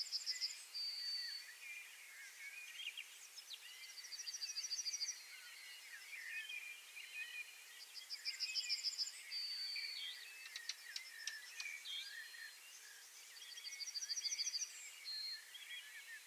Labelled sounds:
Yellowhammer (Emberiza citrinella)
- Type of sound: song